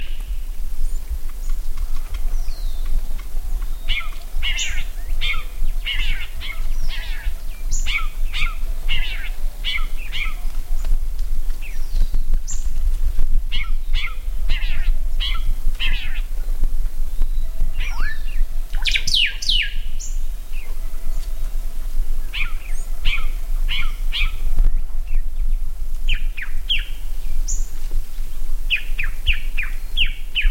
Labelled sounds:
White-edged Oriole (Icterus graceannae)
- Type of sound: song
- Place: Guara, 10km NNW Cariamanga, Loja, Ecuador
- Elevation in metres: 1600
- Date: 2010-04-12 06:52